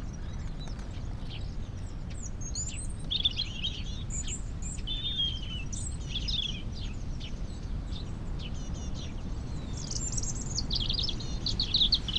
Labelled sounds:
Great Tit (Parus major)
- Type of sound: call